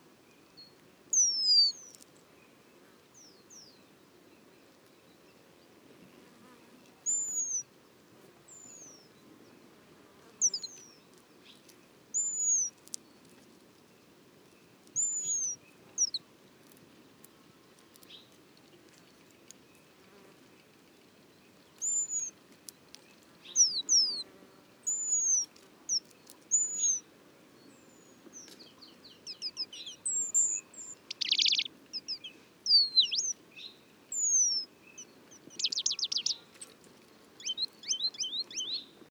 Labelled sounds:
White-crowned Penduline Tit (Remiz coronatus)